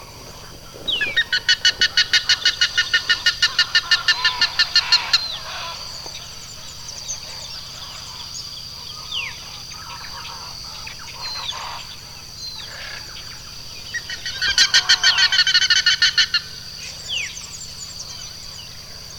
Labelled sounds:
Plumbeous Ibis (Theristicus caerulescens)
- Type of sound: call
- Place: Pousada o Pantaneiro, Transpantaneira Hwy., Mato Grosso, Brazil
- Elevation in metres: 110
- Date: 1993-11-18